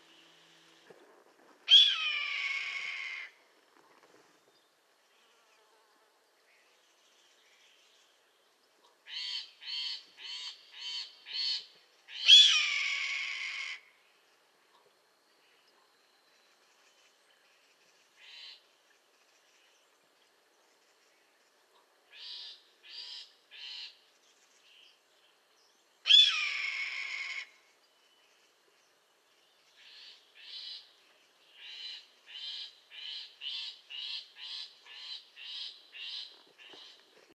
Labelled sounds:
Red-tailed Hawk (Buteo jamaicensis)
- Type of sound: call